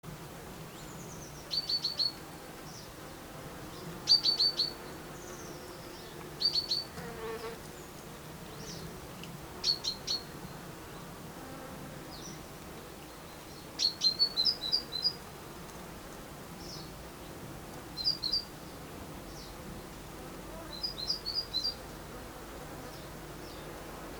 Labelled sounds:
Great Tit (Parus major)
- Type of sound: call, autumn call
- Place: Vorotynsky District, Nizhny Novgorod Oblast, Russian Federation
- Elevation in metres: 70
- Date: 2019-08-21 07:00